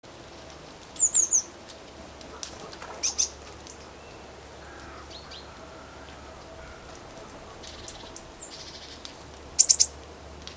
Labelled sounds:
Eurasian Blue Tit (Cyanistes caeruleus)
- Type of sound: call
- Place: Kharabalinskiy rayon, Astrakhanskaya oblast', Russian Federation
- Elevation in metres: -20
- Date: 2016-10-15 08:00